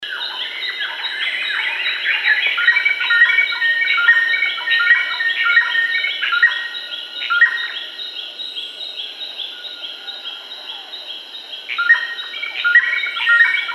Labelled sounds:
Greater Racket-tailed Drongo (Dicrurus paradiseus)
- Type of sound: song
- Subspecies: brachyphorus
- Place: Kubah National Park, nr Park HQ, Sarawak, Malaysia
- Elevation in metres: 180
- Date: 2014-02-16 07:39
- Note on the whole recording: Probably the same bird as XC190033 or its mate